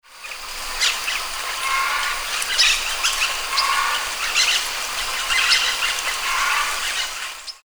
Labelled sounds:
Bonaparte's Parakeet (Pyrrhura lucianii)
- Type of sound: canto
- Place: Linha C-01, Brazil
- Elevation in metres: 100
- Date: 2018-08-05 12:35